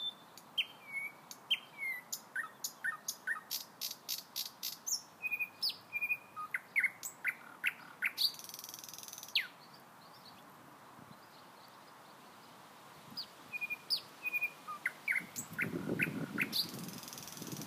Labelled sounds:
Thrush Nightingale (Luscinia luscinia)
- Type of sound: song